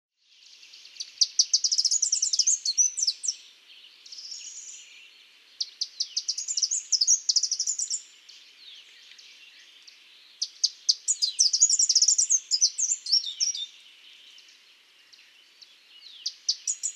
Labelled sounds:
Purple-banded Sunbird (Cinnyris bifasciatus)
- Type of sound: song
- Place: Kabompo gorge, North-Western province, Zambia
- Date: 2019-09-17 06:30